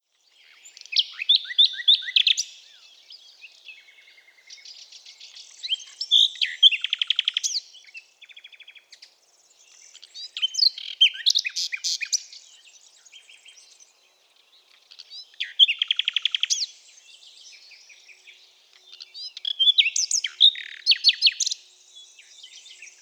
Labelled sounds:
Common Nightingale (Luscinia megarhynchos)
- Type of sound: song
- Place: Roquefort-des-Corbières, Aude, Occitanie, France
- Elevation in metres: 70
- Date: 2020-05-22 10:55